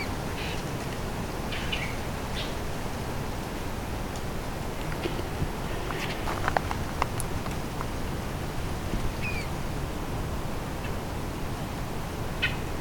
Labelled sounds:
Nauru Reed Warbler (Acrocephalus rehsei)
- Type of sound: call